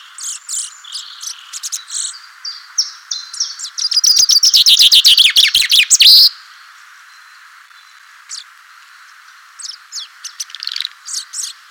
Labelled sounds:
Common Chaffinch (Fringilla coelebs)